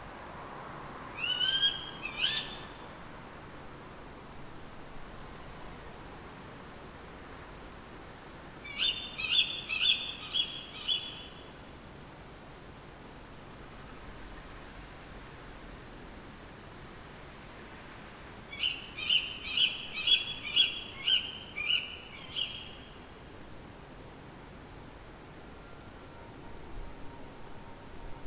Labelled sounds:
Tawny Owl (Strix aluco)
- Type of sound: call, song
- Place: Great Britain (near London), Greater London, England, United Kingdom
- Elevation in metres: 70
- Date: 2020-10-17 06:00